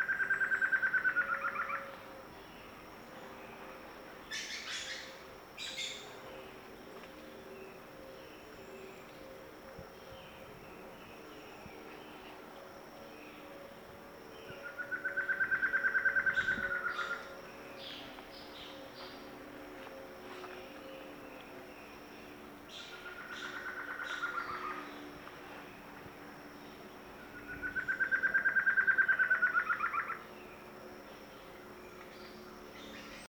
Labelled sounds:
Amazonian Antshrike (Thamnophilus amazonicus)
- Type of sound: song